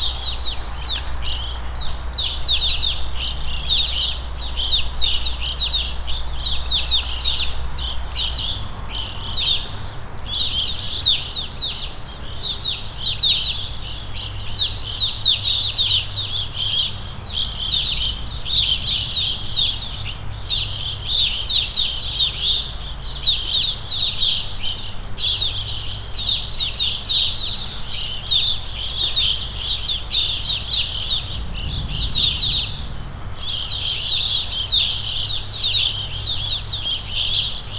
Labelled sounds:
Evening Grosbeak (Hesperiphona vespertina)
- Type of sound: song